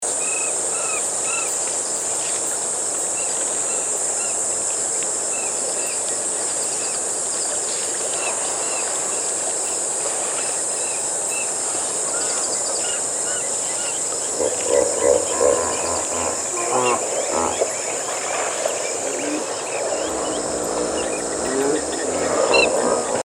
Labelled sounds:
African Skimmer (Rynchops flavirostris)
- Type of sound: call
- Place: Chiredzi, Masvingo Province, Zimbabwe
- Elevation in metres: 300
- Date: 2019-12-05 19:00
- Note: Very windy conditions. Hippos call loudly towards the end of the recording